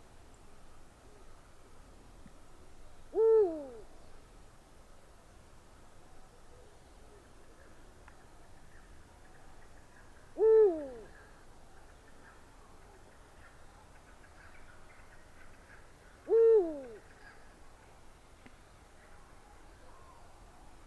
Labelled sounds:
Eurasian Eagle-Owl (Bubo bubo)
- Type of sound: song